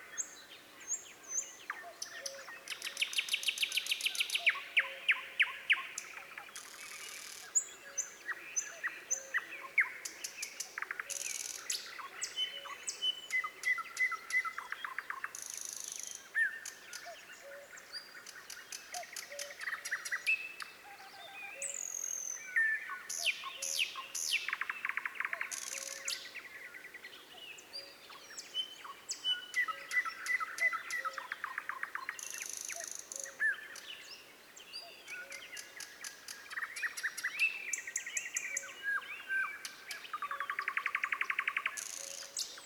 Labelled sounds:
Thrush Nightingale (Luscinia luscinia)
- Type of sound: song